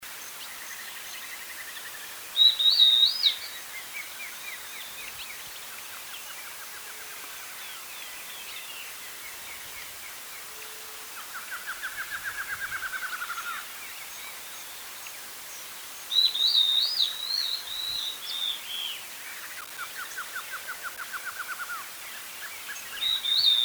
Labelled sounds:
Stripe-backed Antbird (Myrmorchilus strigilatus)
- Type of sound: song
- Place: Tianguá, Serra da Ibiapaba, state of Ceará., Brazil
- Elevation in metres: 750
- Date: 1998-03-13 06:06